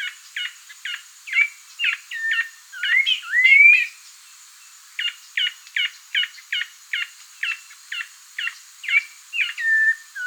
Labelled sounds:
Tanzanian Illadopsis (Illadopsis distans)